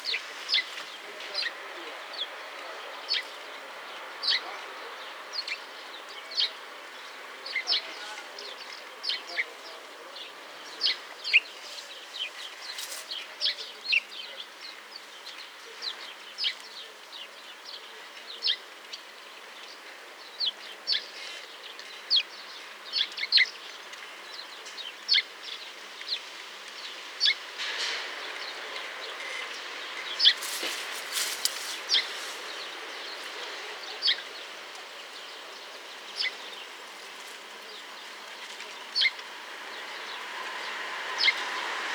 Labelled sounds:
Italian Sparrow (Passer italiae)
- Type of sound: call
- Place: Pianottoli-Caldarello, Corse-du-Sud, Corse, France
- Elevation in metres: 80
- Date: 2019-04-09 14:30